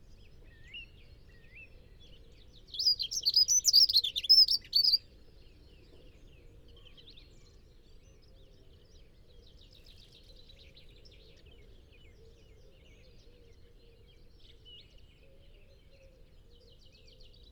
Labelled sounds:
Dunnock (Prunella modularis)
- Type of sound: song
- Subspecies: modularis
- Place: Ryedale District, (near Helperthorpe) North Yorkshire, England, United Kingdom
- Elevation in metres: 80
- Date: 2020-03-08 05:27